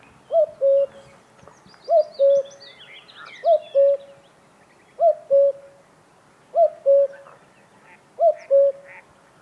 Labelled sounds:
Common Cuckoo (Cuculus canorus)
- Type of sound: song
- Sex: male
- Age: adult
- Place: Nienburg/Weser (near Rehburg-Loccum), Detmold, Niedersachsen, Germany
- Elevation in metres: 40
- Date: 2020-04-29 20:55